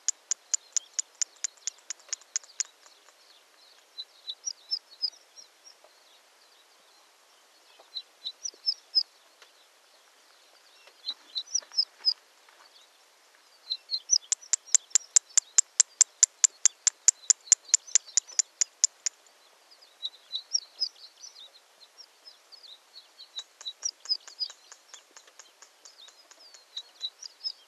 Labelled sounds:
Wing-snapping Cisticola (Cisticola ayresii)